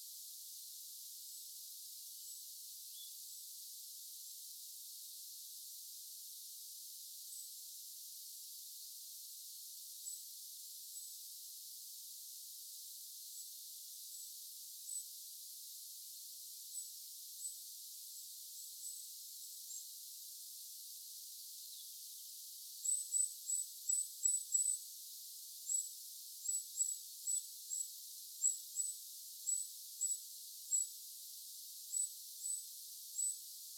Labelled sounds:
Goldcrest (Regulus regulus)